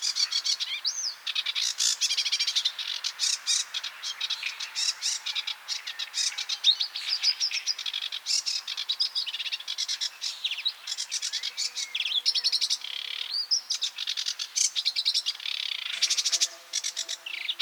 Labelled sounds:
Sedge Warbler (Acrocephalus schoenobaenus)
- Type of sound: song